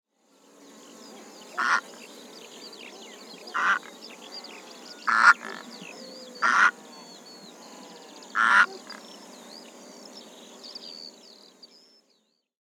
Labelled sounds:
Cape Barren Goose (Cereopsis novaehollandiae)
- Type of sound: call
- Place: Waterhouse Conservation Area, Tasmania, Australia
- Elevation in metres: 10
- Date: 2020-11-23 09:30